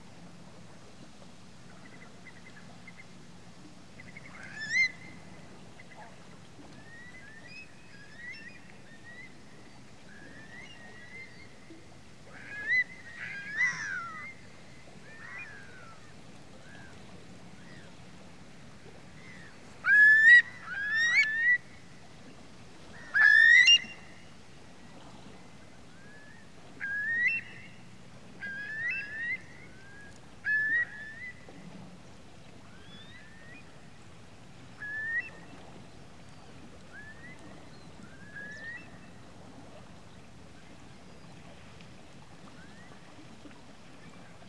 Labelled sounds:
Eurasian Curlew (Numenius arquata)
- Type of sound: nocturnal flight call
- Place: Ballyvoge, Cork, County Cork, Ireland
- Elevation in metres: 20
- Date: 2022-08-15 02:00